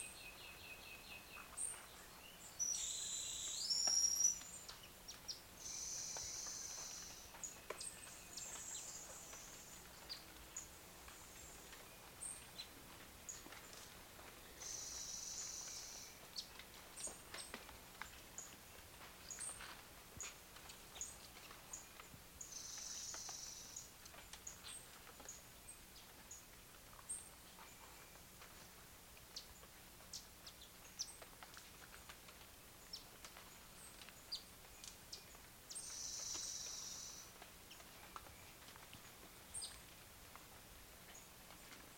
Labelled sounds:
Rufous-headed Pygmy Tyrant (Pseudotriccus ruficeps)
- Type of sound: call, song
- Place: Reserva Natural Cerro El Ingles, Valle del Cauca, Colombia
- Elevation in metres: 2100
- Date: 2011-03-11 06:35
- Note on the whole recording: Ref: OHM070B 0038. Dos individuos forrajeando en Borde de bosque, camino del Cerro del Ingles hacia la Florida. 10m del Mic. Vocalización Natural